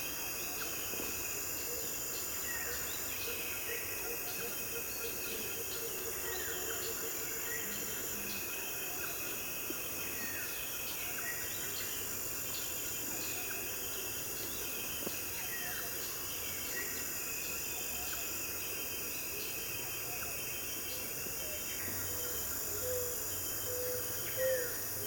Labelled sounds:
Narina Trogon (Apaloderma narina)
- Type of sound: song